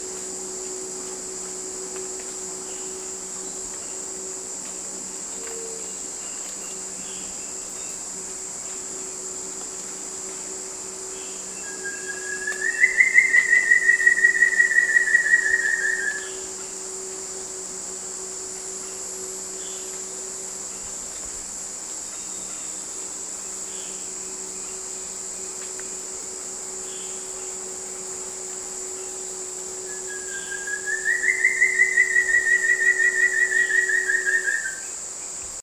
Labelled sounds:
Rufous-fronted Antthrush (Formicarius rufifrons)